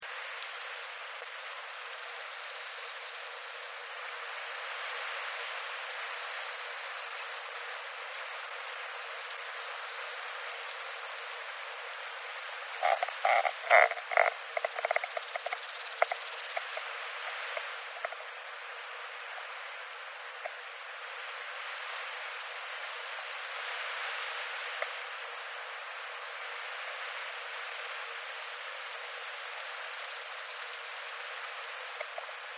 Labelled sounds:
Brown-capped Whitestart (Myioborus brunniceps)
- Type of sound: song
- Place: Liriuni, Cochabamba 2850 -, Bolivia
- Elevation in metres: 4000
- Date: 1997-10-06 11:40